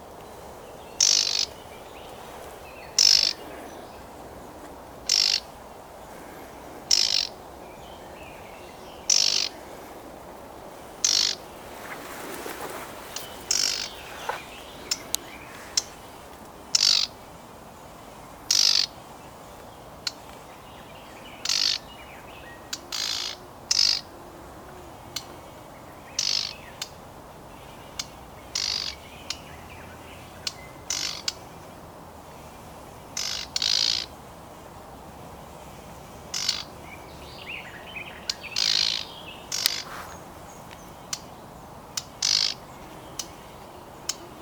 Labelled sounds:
Blyth's Reed Warbler (Acrocephalus dumetorum)
- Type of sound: alarm call